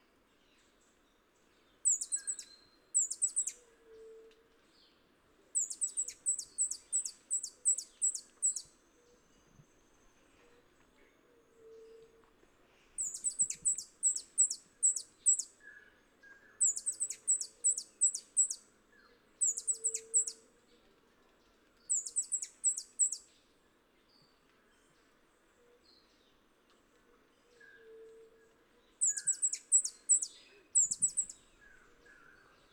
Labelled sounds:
White-chinned Sapphire (Chlorestes cyanus)
- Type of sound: song